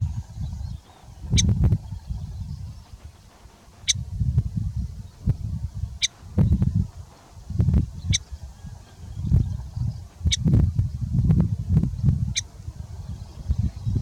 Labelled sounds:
Pampas Meadowlark (Leistes defilippii)
- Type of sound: call
- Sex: male
- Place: Departamento de Salto, Uruguay
- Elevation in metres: 200
- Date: 2018-12-06 10:00